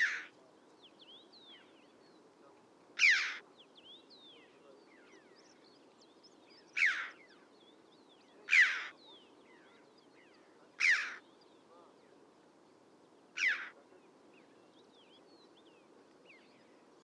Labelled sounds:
Red-billed Chough (Pyrrhocorax pyrrhocorax)
- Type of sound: flight call